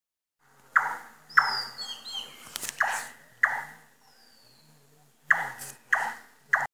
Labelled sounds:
Large-tailed Nightjar (Caprimulgus macrurus)
- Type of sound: song
- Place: Pawalgarh Conservation Reserve, Nainital, Uttarakhand, India
- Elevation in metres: 460
- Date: 2016-04-12 18:55